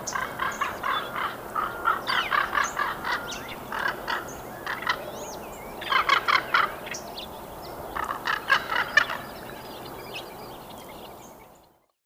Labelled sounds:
Northern Raven (Corvus corax)
- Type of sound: flight call